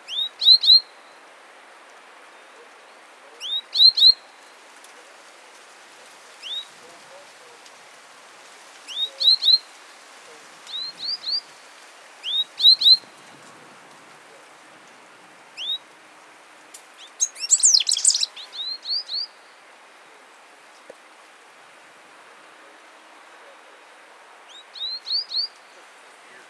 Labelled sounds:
Plumbeous Euphonia (Euphonia plumbea)